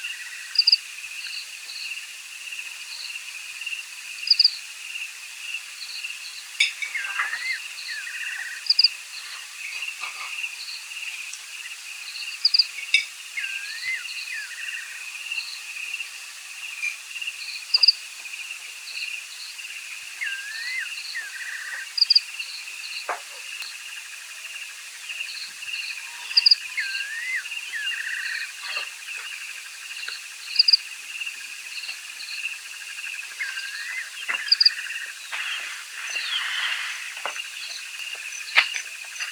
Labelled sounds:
Black-shouldered Nightjar (Caprimulgus nigriscapularis)
- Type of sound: call